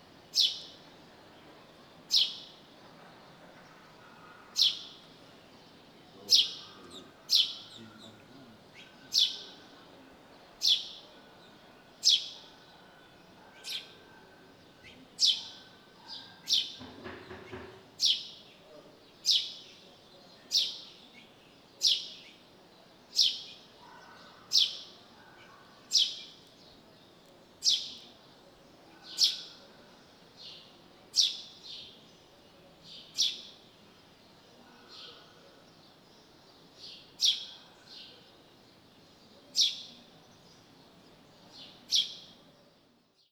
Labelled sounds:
House Sparrow (Passer domesticus)
- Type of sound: call